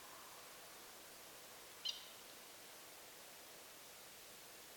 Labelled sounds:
Common Moorhen (Gallinula chloropus)
- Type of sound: nocturnal flight call
- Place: Gorredijk, Opsterland, Friesland, Netherlands
- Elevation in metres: 0
- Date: 2022-03-30 05:00
- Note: It is nog much, but it is what it is.. Help?